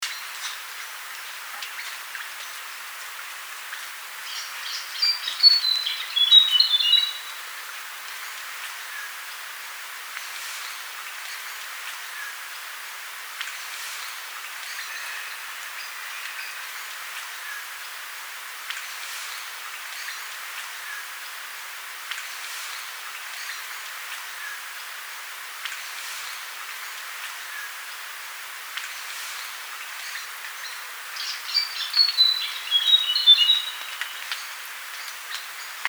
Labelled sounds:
Dimorphic Fantail (Rhipidura brachyrhyncha)
- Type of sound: song
- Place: Papua Barat, nr top of Baliem Valley, Lake Habbema trek, Indonesia
- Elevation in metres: 3300
- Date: 2013-07-22 08:34